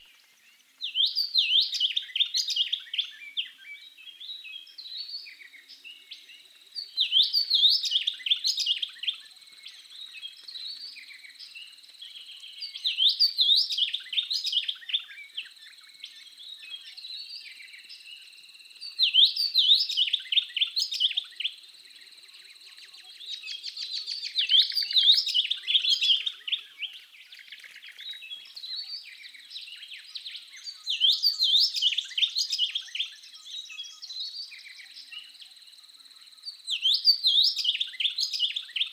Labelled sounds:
Shy Heathwren (Hylacola cauta)
- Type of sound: song
- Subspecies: macrorhyncha
- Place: Nombinnie Nature Reserve, Euabalong, New South Wales, Australia
- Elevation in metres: 160
- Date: 2013-09-20 17:30